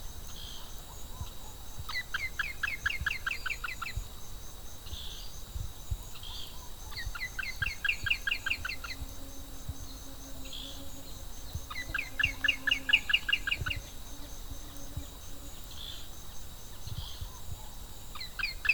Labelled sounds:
Dusky Antbird (Cercomacroides tyrannina)
- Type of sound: subsong